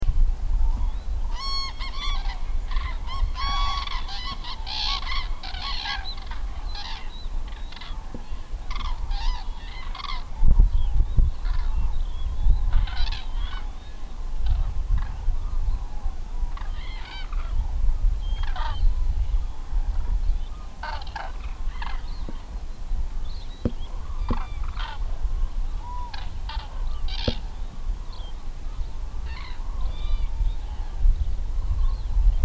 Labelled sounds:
Common Crane (Grus grus)
- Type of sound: call, flight call
- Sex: female, male
- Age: juvenile
- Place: Solférino, Landes, Aquitaine, France
- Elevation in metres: 90
- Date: 2013-12-12 11:30
- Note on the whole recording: A large flock was feeding on the ground (background voices) while several small groups were flying over the fields (foreground calls). The cranes are gleaning in the corn fields at the edge of the pine forest. They are calling continuously, both in flight and on the ground